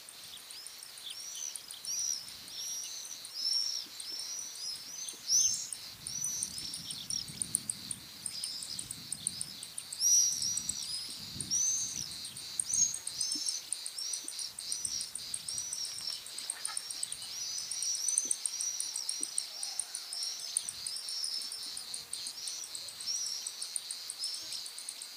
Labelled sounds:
Common Swift (Apus apus)
- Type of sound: flight call
- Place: Hoya de Huesca/Plana de Uesca (near Agüero), Huesca, Aragón, Spain
- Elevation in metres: 650
- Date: 2020-07-28 10:30
- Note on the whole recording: High-pass 2000hz Noise-reduction -5db Normalized -6db